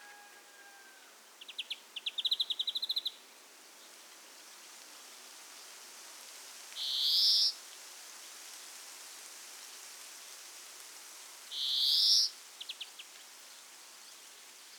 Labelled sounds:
European Greenfinch (Chloris chloris)
- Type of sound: song